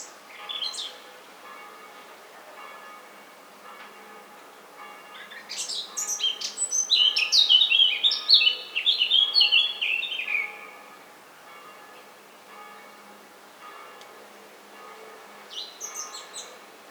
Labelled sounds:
Eurasian Blackcap (Sylvia atricapilla)
- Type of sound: song